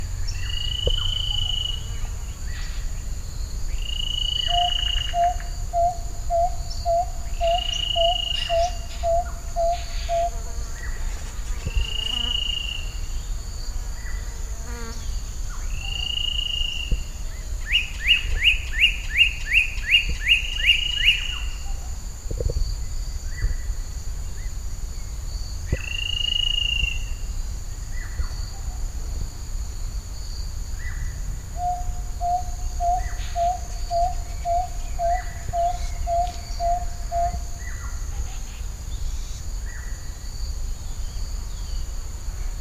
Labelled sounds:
Miombo Pied Barbet (Tricholaema frontata)
- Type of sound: song
- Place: Lazy J Ranch, Lusaka, Zambia
- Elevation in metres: 1300
- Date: 2017-02-05 10:00
- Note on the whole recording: Starts with the Brubru